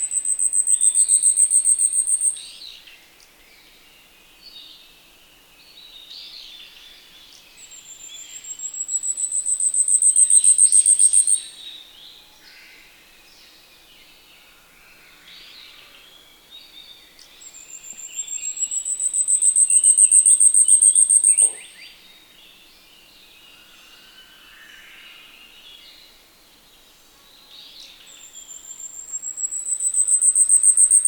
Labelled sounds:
Asian Stubtail (Urosphena squameiceps)
- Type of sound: song